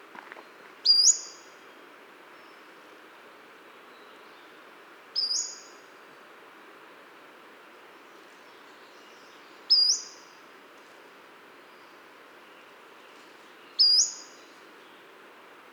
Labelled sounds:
Pacific-slope Flycatcher (Empidonax difficilis)
- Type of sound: call
- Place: Jones Lake, Canada
- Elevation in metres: 650
- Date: 2019-07-21 05:00